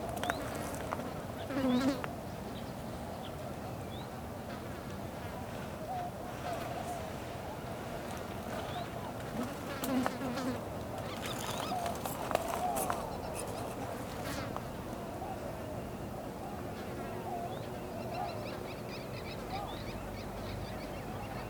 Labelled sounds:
Scissor-tailed Kite (Chelictinia riocourii)